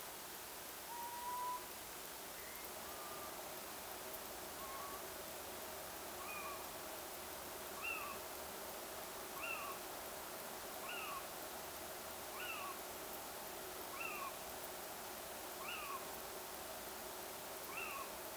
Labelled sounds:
Little Owl (Athene noctua)